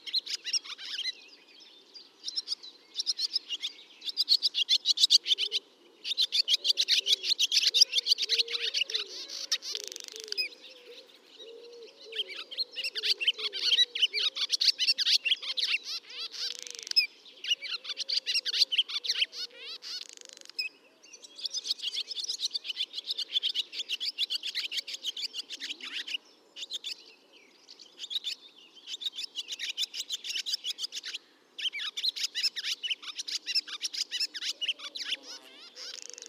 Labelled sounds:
Barn Swallow (Hirundo rustica)
- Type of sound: song